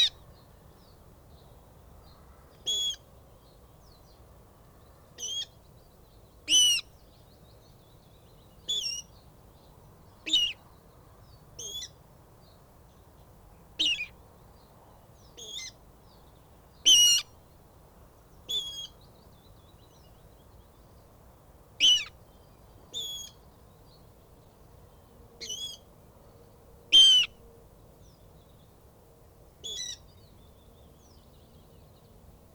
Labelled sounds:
Water Rail (Rallus aquaticus)